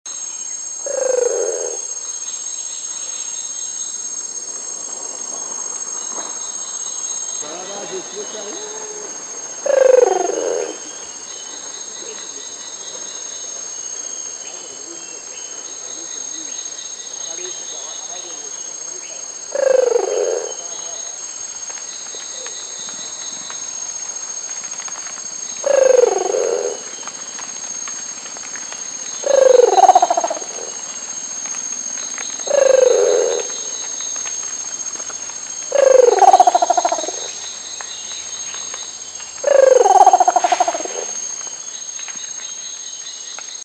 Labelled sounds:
Great Blue Turaco (Corythaeola cristata)
- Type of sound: call
- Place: Ruhija, Bwindi Impenetrable Forest, Kisoro, Western Region, Uganda
- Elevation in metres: 2400
- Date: 2012-09-07 16:30